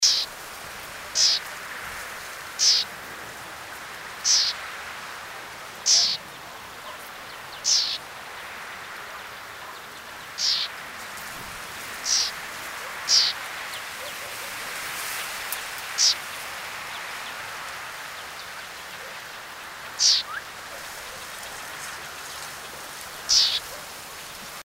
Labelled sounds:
Grass Wren (Cistothorus platensis)
- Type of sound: call
- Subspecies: lucidus
- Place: Cartago, Costa Rica
- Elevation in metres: 1500
- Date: 2012-07-08
- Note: In an area of grasses at the edge of Cartago